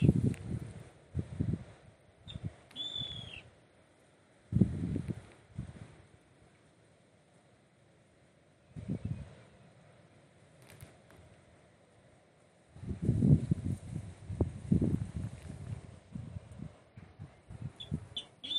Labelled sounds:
Water Rail (Rallus aquaticus)